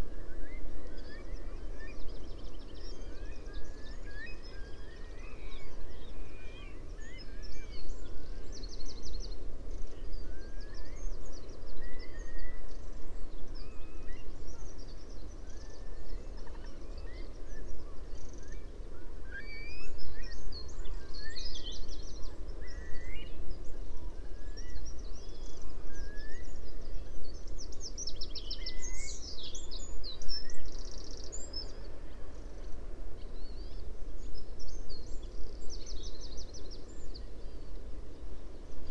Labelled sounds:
Common Buzzard (Buteo buteo)
- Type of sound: call